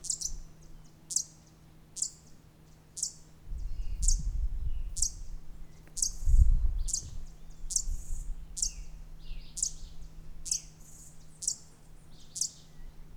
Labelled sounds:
Lesser Violetear (Colibri cyanotus)
- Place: Villamaría, Caldas, Colombia
- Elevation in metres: 2300
- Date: 2021-02-02 13:30